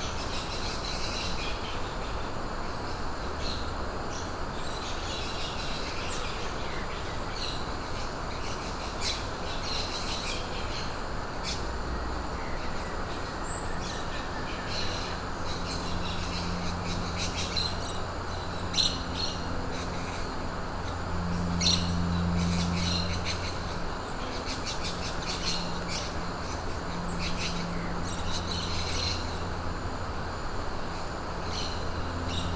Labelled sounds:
Cobalt-winged Parakeet (Brotogeris cyanoptera)